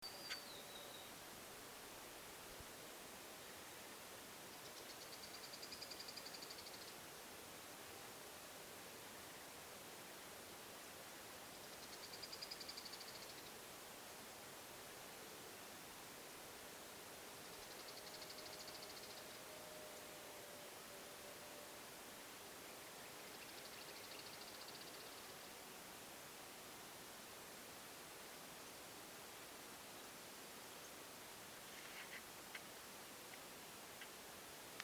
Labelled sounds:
Buff-browed Foliage-gleaner (Syndactyla rufosuperciliata)
- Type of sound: call
- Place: Capanema, Parana, Brazil
- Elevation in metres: 260
- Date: 2014-05-12 15:30